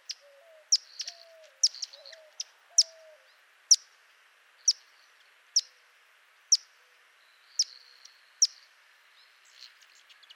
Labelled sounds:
Rivoli's Hummingbird (Eugenes fulgens)
- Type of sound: call